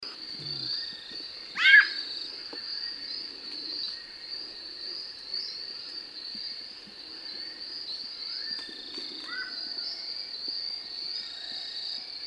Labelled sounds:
Rufous-bellied Thrush (Turdus rufiventris)
- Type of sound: call
- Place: Intervales State Park. Residential area, Brazil
- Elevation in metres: 850
- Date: 2003-10-07 18:23
- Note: Caminho dos Lagos - montane secondary growth - call close by echoed by a bird further off - this call is commonly heard at dusk